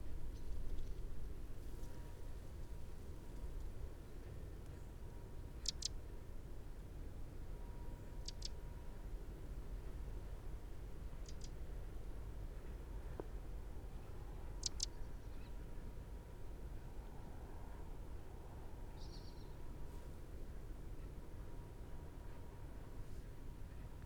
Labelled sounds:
Eurasian Wren (Troglodytes troglodytes)
- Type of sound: call